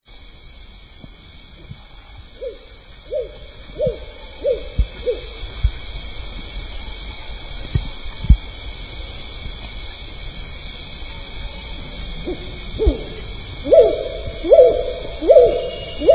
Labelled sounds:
Mottled Owl (Strix virgata)
- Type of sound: song
- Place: Laguna de Pedro Palo, Tena, Cundinamarca, Colombia
- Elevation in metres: 1900
- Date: 2018-10-08 01:20